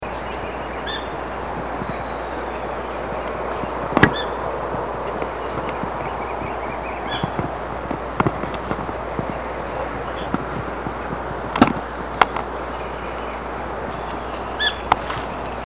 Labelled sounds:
Mouse-colored Tapaculo (Scytalopus speluncae)
- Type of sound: call
- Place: Itatiaia National Park - Agulhas Negras road, Brazil
- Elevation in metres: 1800
- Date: 2006-07-25 10:00